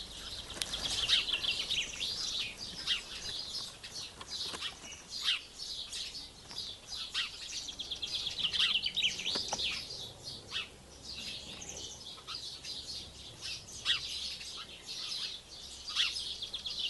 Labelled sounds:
House Sparrow (Passer domesticus)